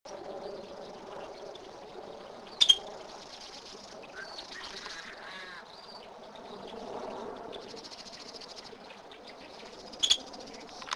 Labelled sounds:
Virginia Rail (Rallus limicola)
- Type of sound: call
- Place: Davis Wetlands, Yolo County, CA, United States
- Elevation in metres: 10
- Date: 2011-05-25 13:00
- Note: two-note alarm call